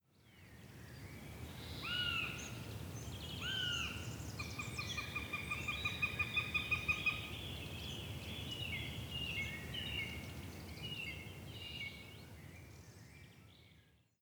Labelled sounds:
Northern Goshawk (Accipiter gentilis)
- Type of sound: call, chattering call, wailing call
- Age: adult
- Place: Naturpark Stromberg-Heuchelberg, Baden-Württemberg, Germany
- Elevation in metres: 400
- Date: 2020-03-15 17:10
- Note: Two wailing calls followed by chattering. Unattended recording from frequently used forest track in mixed forest. Sunny and windy. High-pass filter 75 Hz 48 dB. Equipment: Olympus LS11. Extract from XC544487. Not exact location due to conservation. Under the wings of Northern Goshawk - Goshawk calls